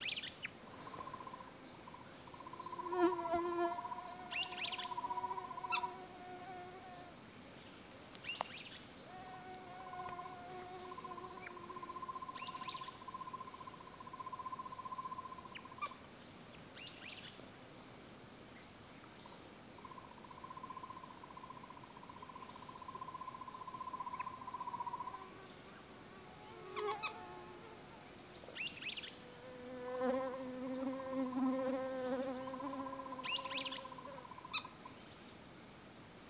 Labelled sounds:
Buff-fronted Owl (Aegolius harrisii)
- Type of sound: song
- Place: General Obligado, Santa Fe, Argentina
- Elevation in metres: 60
- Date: 2020-02-24 20:00
- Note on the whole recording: In an Austro-Brazilian Transisional Forest (Humid Chaco Ecorregion). It was observed during the evening twilight